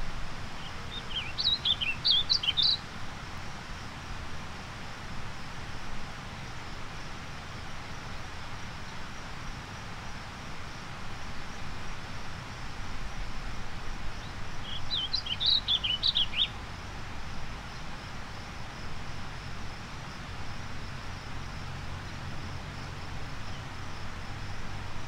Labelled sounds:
Warbling Vireo (Vireo gilvus)
- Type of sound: song